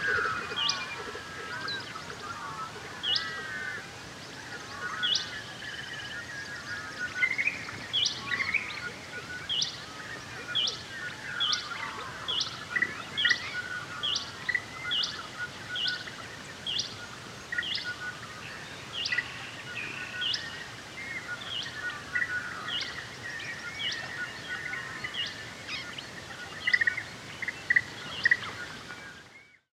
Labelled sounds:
Mulga Parrot (Psephotellus varius)
- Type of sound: call